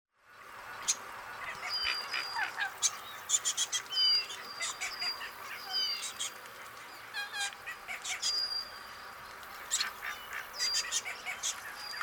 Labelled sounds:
Red-winged Blackbird (Agelaius phoeniceus)
- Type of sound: begging call
- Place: Green Cay Wetlands, Boynton Beach, Florida, United States
- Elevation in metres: 10
- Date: 2014-07-11 10:39